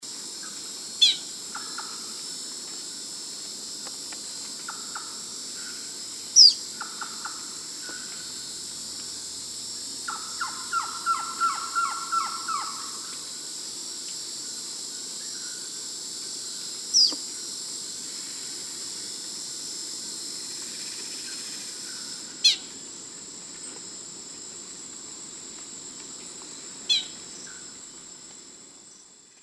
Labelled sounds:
Kinglet Manakin (Machaeropterus regulus)
- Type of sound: song
- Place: Camamu, BA. Near Orojó, Brazil
- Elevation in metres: 50
- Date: 2001-11-04 07:12
- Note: Edge of humid forest. Male